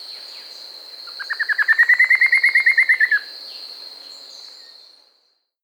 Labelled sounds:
Rusty-breasted Antpitta (Grallaricula ferrugineipectus)
- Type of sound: song
- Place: Santa Marta, Magdalena, Colombia
- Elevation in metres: 1300
- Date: 2018-12-04 07:00